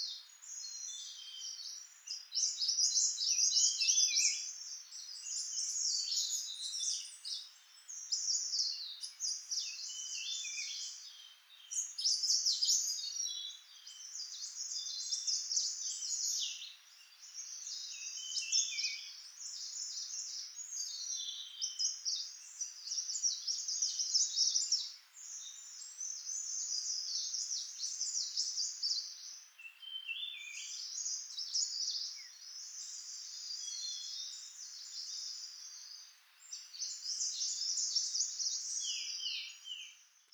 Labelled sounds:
Blyth's Leaf Warbler (Phylloscopus reguloides)
- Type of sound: song